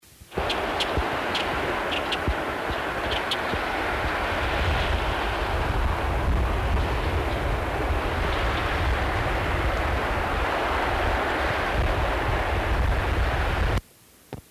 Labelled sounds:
Apolinar's Wren (Cistothorus apolinari)
- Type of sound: call
- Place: Parque Natural Cocuy, Colombia
- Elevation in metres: 4800
- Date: 2008-01-09 08:00